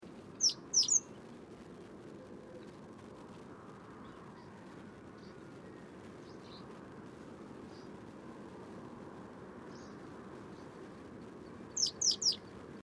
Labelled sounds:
Citrine Wagtail (Motacilla citreola)
- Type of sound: call
- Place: Yanbu Al Bahr, Al Madinah Province, Saudi Arabia
- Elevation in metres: 20
- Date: 2018-11-08 08:00